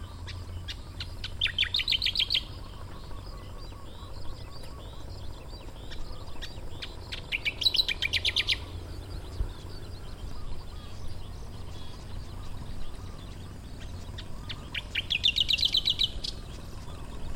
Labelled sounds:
Striated Grassbird (Megalurus palustris)
- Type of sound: song
- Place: Tha Ruea, Pak Phli District, Nakhon Nayok, Thailand
- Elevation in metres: 0
- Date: 2013-12-09 07:00